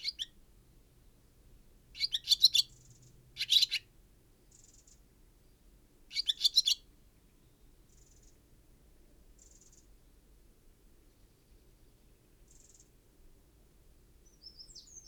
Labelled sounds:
Barn Swallow (Hirundo rustica)
- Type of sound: song